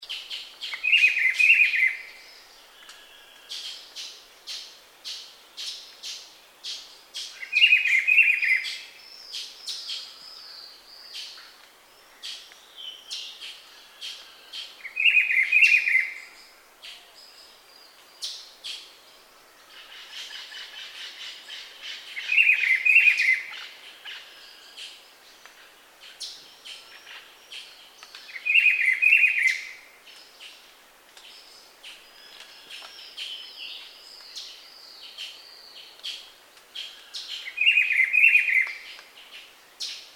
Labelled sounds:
Rufous-browed Peppershrike (Cyclarhis gujanensis)
- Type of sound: song
- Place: Caraguatatuba, SP. Rio Mococa, Brazil
- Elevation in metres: 130
- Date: 2000-08-14 06:35
- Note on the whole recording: coastal humid forest on sandy soil